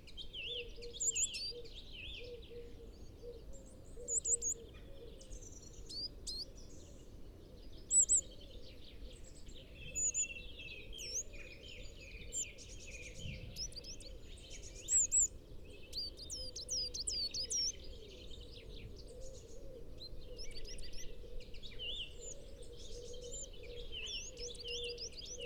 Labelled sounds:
Coal Tit (Periparus ater)